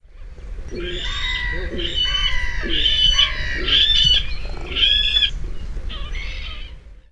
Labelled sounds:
Water Rail (Rallus aquaticus)
- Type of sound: call
- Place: Estany d'Ivars-Vilasana, El Pla d'Urgell, Catalunya, Spain
- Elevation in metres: 240
- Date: 2020-01-04 10:30